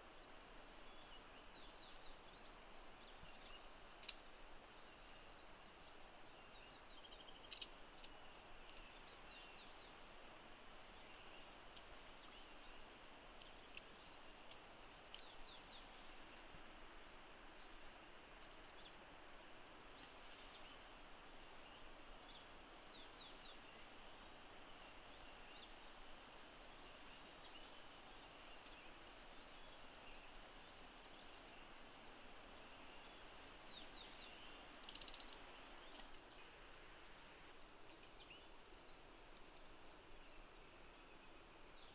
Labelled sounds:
Marcapata Spinetail (Cranioleuca marcapatae)
- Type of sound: song